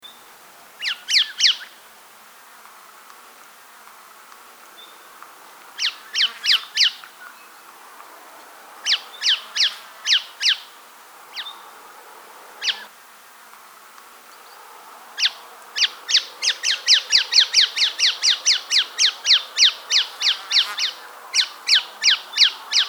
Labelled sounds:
Yellow-tufted Honeyeater (Lichenostomus melanops)
- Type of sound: call
- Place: Whimpey's Malleefowl Sanctuary, Australia
- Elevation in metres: 180
- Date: 2015-10-20 07:55